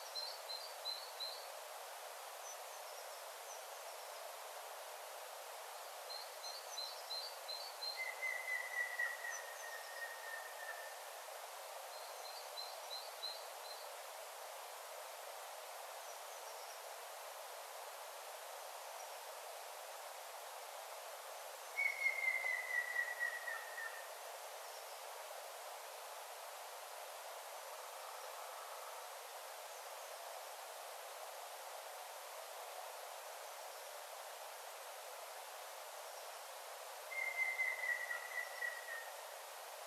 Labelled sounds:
Grey-headed Woodpecker (Picus canus)
- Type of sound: song